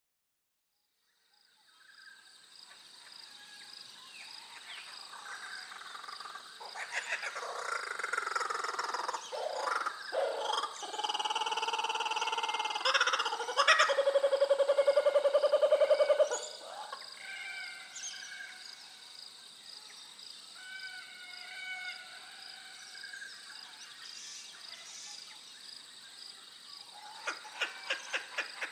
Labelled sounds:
Laughing Kookaburra (Dacelo novaeguineae)
- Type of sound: call, song
- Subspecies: novaeguineae
- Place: Koombooloomba, Tablelands Regional, Queensland, Australia
- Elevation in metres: 700
- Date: 2020-01-19 07:30